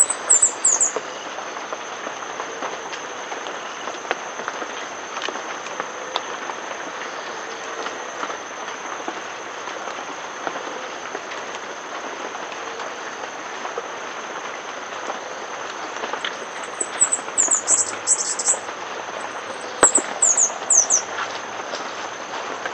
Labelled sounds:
Band-tailed Barbthroat (Threnetes ruckeri)
- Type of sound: song